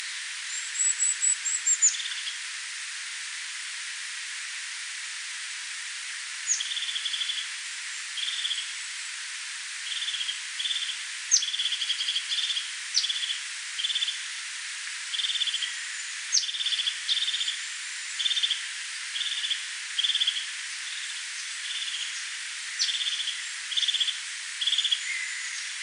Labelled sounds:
European Crested Tit (Lophophanes cristatus)
- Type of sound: song
- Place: Augsburg, Haunstetten-Ost, Siebentischwald, Germany
- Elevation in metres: 500
- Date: 2015-12-29 15:30